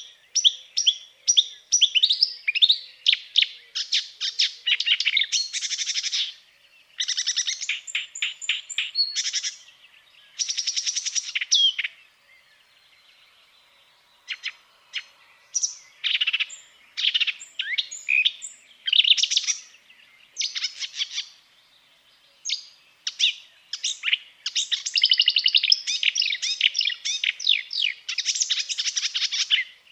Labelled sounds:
Marsh Warbler (Acrocephalus palustris)
- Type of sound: song